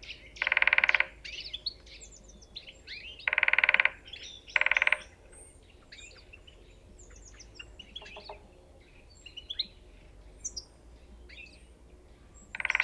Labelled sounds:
Lesser Spotted Woodpecker (Dryobates minor)
- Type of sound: drumming